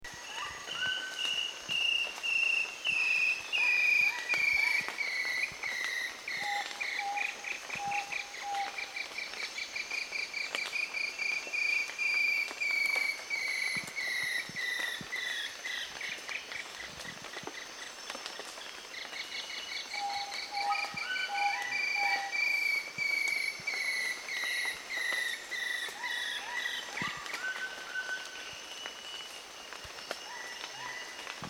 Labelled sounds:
Long-tailed Woodcreeper (Deconychura longicauda)
- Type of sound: song
- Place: Cristalino Jungle Lodge, MT, Brazil
- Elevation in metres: 260
- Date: 2013-09-18 07:00
- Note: Calling from terra firme forest on Serra Nova Trail